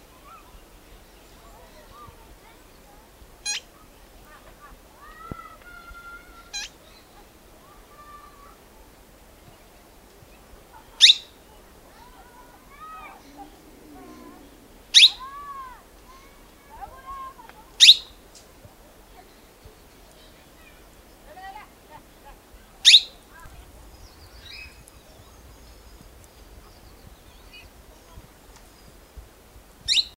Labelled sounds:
Plum-headed Parakeet (Psittacula cyanocephala)
- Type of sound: call
- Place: Jungle Lore Birding Lodge, Pangot, Uttarakhand, India
- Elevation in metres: 2000
- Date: 2011-03-01
- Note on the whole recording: Quite close on an exposed perch below Pangot next to the road